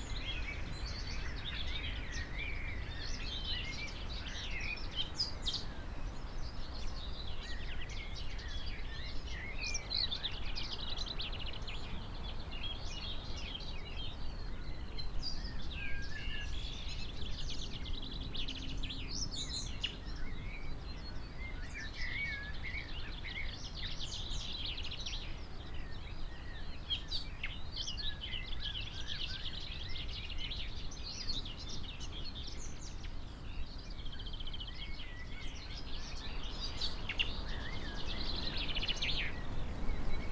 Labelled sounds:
Common Blackbird (Turdus merula)